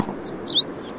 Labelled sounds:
Meadow Bunting (Emberiza cioides)
- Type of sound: call
- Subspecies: tarbagataica
- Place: Uygur District, Almaty Province, Kazakhstan
- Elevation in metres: 900
- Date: 2005-06-09 11:00